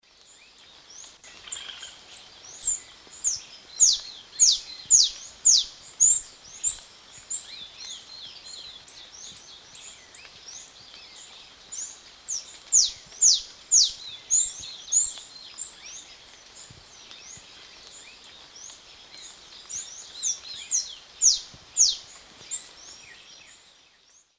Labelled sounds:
White-browed Hemispingus (Kleinothraupis auricularis)
- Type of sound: dawn song
- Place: Loja: Cajanuma, Ecuador
- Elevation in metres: 2750